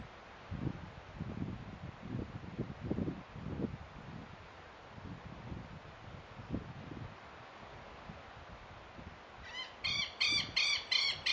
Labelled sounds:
Southern Lapwing (Vanellus chilensis)
- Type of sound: alarm call, call
- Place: Villa Campanario, Bariloche, Río Negro, Argentina
- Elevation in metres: 800
- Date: 2019-02-22 07:30
- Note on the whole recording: Several Black-faced Ibis were present and one was hissing at the one calling. 0:10 Southern Lapwing 0:52 Southern Lapwing 1:16 Black-faced Ibis pair (one calling and the other constantly hissing at it!) 2:31 Southern Lapwing pair